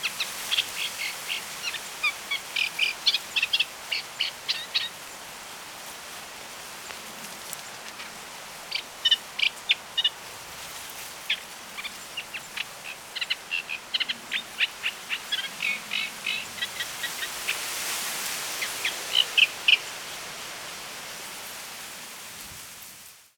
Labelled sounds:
Eurasian Reed Warbler (Acrocephalus scirpaceus)
- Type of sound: song